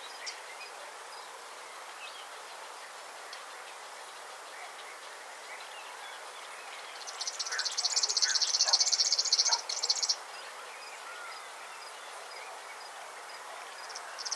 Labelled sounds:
River Warbler (Locustella fluviatilis)
- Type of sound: song